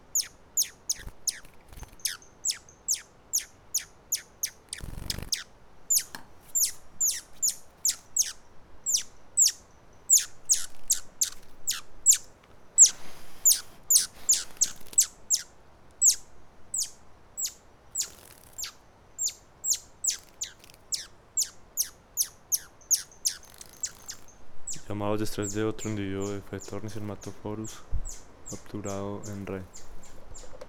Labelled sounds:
Tawny-bellied Hermit (Phaethornis syrmatophorus)
- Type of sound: call